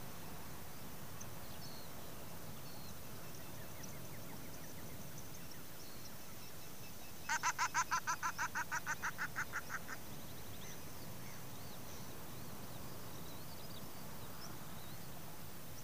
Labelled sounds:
Common Shelduck (Tadorna tadorna)
- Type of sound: flight call
- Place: Coddstown, Wexford, County Wexford, Ireland
- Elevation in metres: 0
- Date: 2022-04-16 18:45